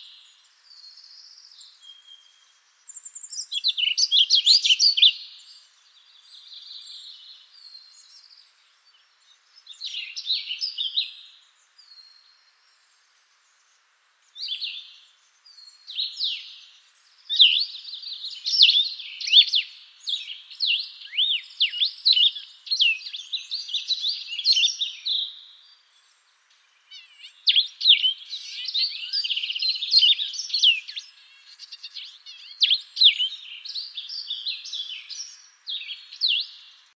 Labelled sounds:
Warbling Vireo (Vireo gilvus)